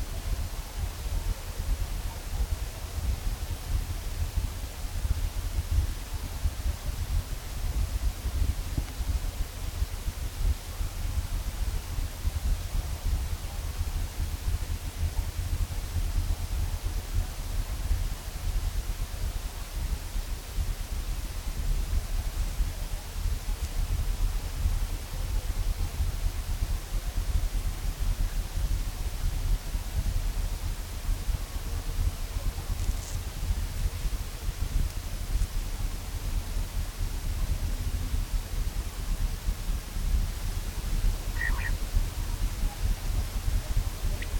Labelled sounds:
Common Quail (Coturnix coturnix)